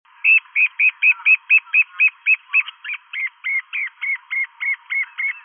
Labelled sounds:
Pacific Hornero (Furnarius cinnamomeus)
- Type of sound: song
- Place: Churute Reserva, Guayas, Ecuador
- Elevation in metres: 20
- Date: 1990-07-14